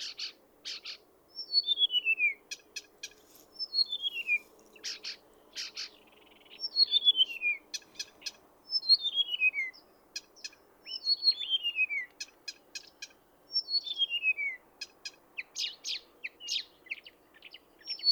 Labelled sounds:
Blyth's Reed Warbler (Acrocephalus dumetorum)
- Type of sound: song